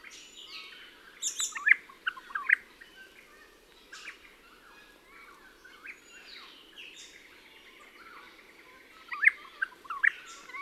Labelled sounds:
Regent Honeyeater (Anthochaera phrygia)